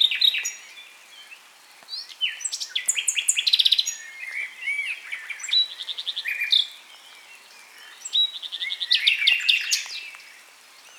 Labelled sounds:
Common Nightingale (Luscinia megarhynchos)
- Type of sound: song